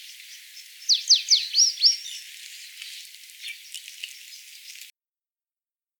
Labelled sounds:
African Pied Wagtail (Motacilla aguimp)
- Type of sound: call
- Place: Karatu, Arusha Region, Tanzania
- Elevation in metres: 1500
- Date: 2018-06-10 08:30